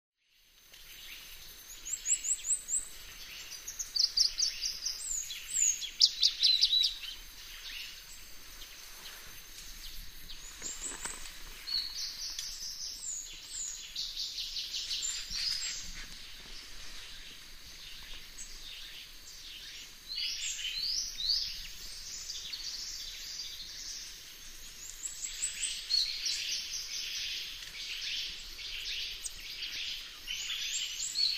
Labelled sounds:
White-eyed Slaty Flycatcher (Melaenornis fischeri)
- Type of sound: song
- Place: Ruhija, Bwindi Impenetrable Forest, Kisoro, Western Region, Uganda
- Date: 2022-06-28 18:00